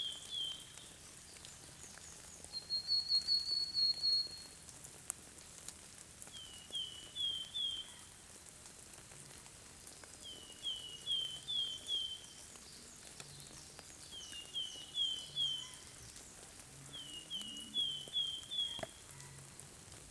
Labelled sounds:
Willow Tit (Poecile montanus)